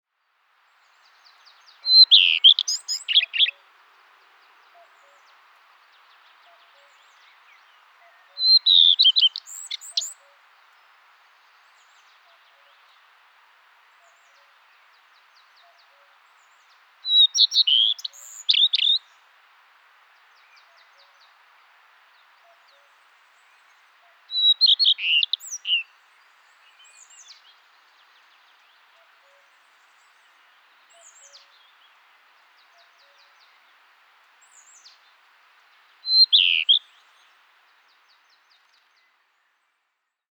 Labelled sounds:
Common Redstart (Phoenicurus phoenicurus)
- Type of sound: song
- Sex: male
- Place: Val-Maravel, Drome, Rhone-Alpes, France
- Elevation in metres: 850
- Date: 2013-04-27 08:30